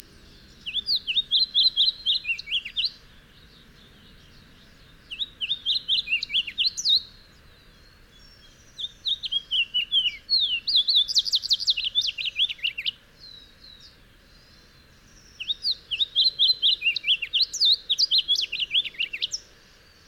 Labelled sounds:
House Finch (Haemorhous mexicanus)
- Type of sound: song
- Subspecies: mexicanus
- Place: Nabor Carillo, Estado de México, Mexico
- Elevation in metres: 2200
- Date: 2018-07-24 08:00